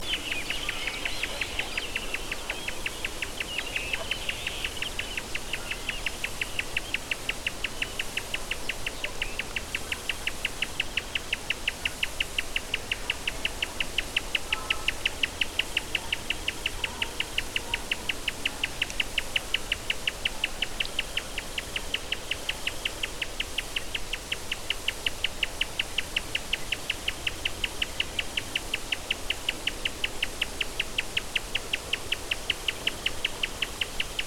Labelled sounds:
Marsh Tapaculo (Scytalopus iraiensis)
- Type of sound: ID certainty 100%. (Archiv. tape 334 side B track 20 seq. A)
- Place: Fazenda Sao Pedro, Curitiba, Paraná, Brazil
- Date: 2004-08-10 17:15
- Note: ID certainty 100%. (Archiv. tape 334 side B track 20 seq. A)